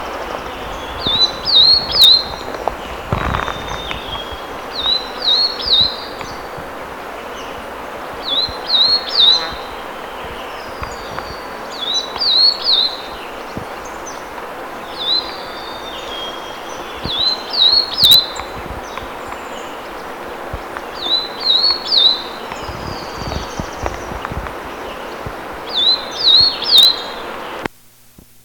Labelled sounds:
Bar-throated Minla (Actinodura strigula)
- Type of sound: song
- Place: Pulchowki Mountain, Kathmandu, Nepal
- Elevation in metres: 1500
- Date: 1999-03-09